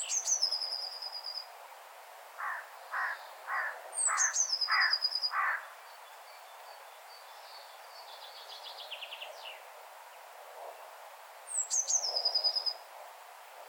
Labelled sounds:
Eurasian Blue Tit (Cyanistes caeruleus)